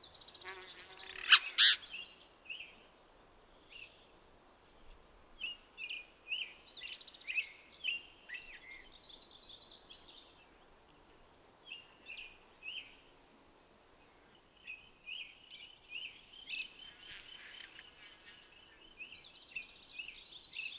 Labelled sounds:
White-throated Flycatcher (Empidonax albigularis)